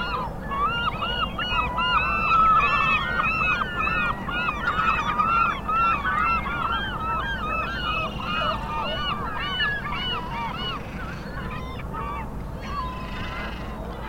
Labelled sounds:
Glaucous-winged Gull (Larus glaucescens)
- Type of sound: call